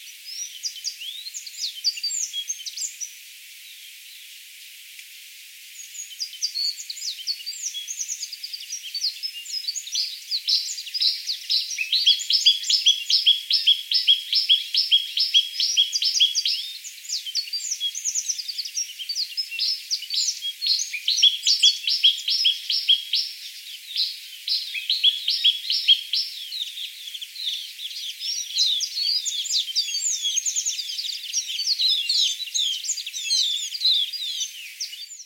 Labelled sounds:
Southern Citril (Crithagra hyposticta)
- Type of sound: song